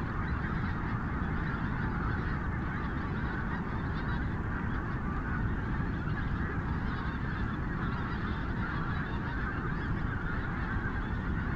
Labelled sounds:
Pink-footed Goose (Anser brachyrhynchus)